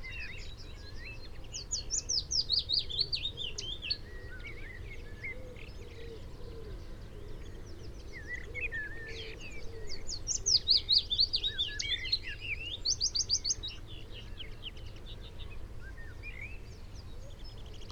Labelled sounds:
Willow Warbler (Phylloscopus trochilus)
- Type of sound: song